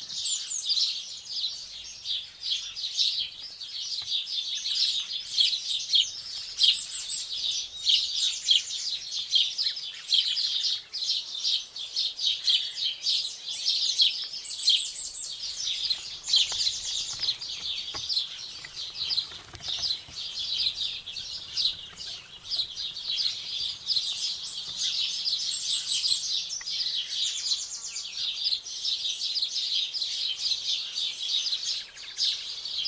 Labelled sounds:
House Sparrow (Passer domesticus)